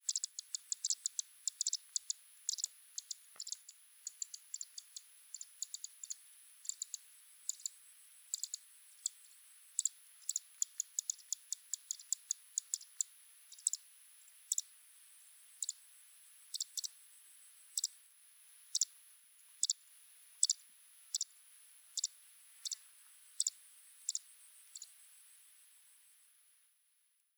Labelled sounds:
Zitting Cisticola (Cisticola juncidis)
- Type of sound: call, song
- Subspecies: tinnabulans
- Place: Donkoi, Vientiane Prefecture, Laos
- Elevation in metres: 160
- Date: 2020-04-16 07:45